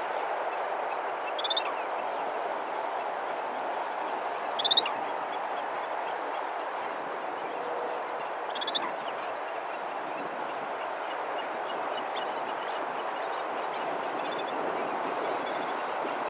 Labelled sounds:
Black Rail (Laterallus jamaicensis)